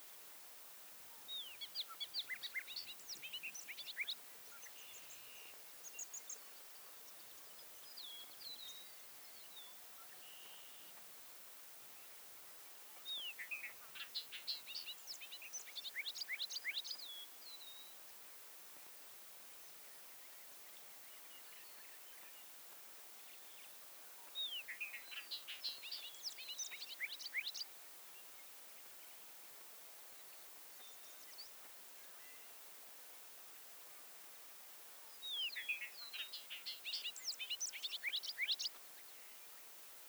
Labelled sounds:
Bobolink (Dolichonyx oryzivorus)
- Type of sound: song
- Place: Kawartha Lakes (near Kirkfield), Kawartha Lakes, Ontario, Canada
- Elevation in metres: 260
- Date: 2023-05-25 08:00